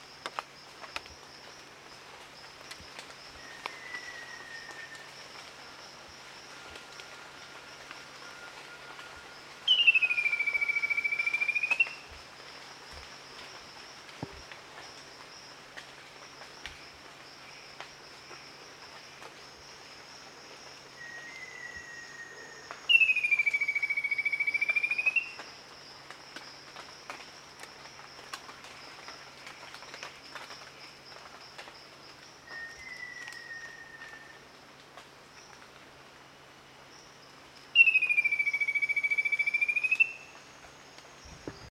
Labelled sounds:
Rufous-capped Antthrush (Formicarius colma)
- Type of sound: song